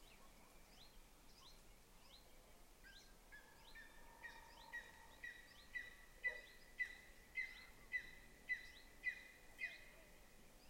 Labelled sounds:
Greater Spotted Eagle (Clanga clanga)
- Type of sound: call